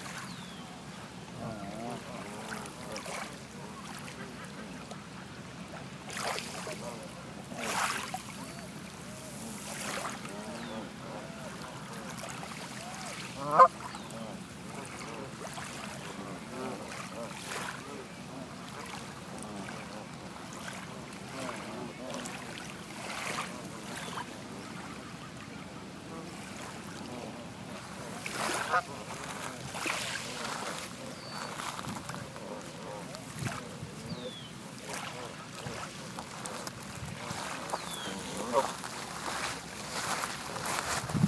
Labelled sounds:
Canada Goose (Branta canadensis)